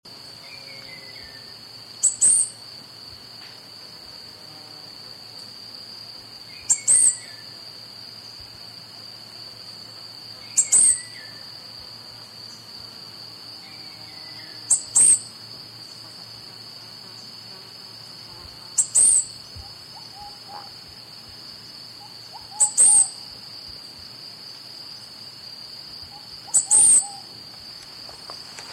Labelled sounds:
Black-and-gold Tanager (Bangsia melanochlamys)
- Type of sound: song
- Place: RNA Arrierito Antioqueño, Anorí, Antioquia, Colombia
- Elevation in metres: 1750
- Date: 2007-06-16